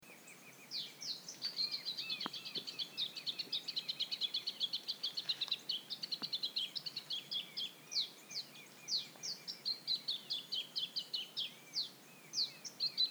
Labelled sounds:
Southern Yellowthroat (Geothlypis velata)
- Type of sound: song
- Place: Parna Caparaó, Alto Caparaó, Minas Gerais, Brazil
- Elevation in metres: 2190
- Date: 2017-08-18 08:30